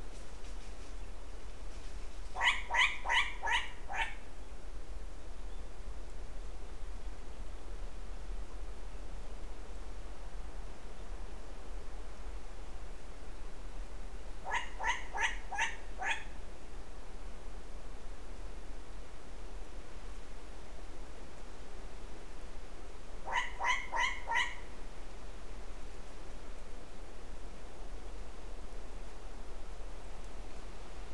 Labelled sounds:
Long-eared Owl (Asio otus)
- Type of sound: call